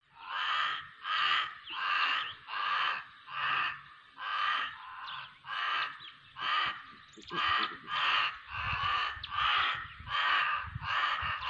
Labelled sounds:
Cape Crow (Corvus capensis)
- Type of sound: call
- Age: adult
- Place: Murungaru area, North Kinangop grasslands, Kenya
- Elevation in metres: 2400
- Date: 2021-08-13 11:51
- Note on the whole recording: two individuals mobbing a verreaux's eagle owl on nest